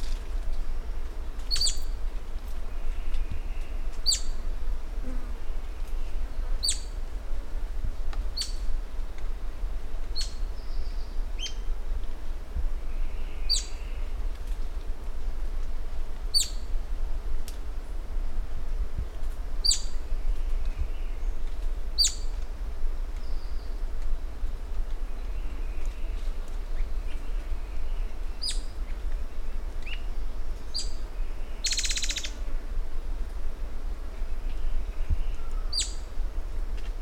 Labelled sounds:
Ferruginous Antbird (Drymophila ferruginea)
- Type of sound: call